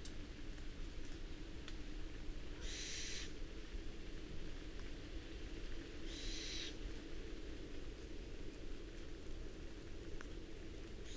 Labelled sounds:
Little Owl (Athene noctua)
- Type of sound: call